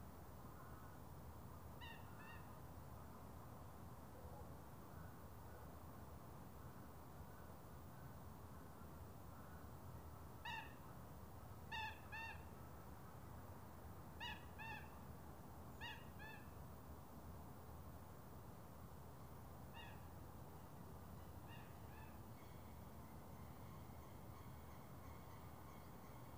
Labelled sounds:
Eurasian Coot (Fulica atra)
- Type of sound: flight call
- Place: Arnhem, Arnhem, Gelderland, Netherlands
- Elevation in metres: 10
- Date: 2016-03-26 00:08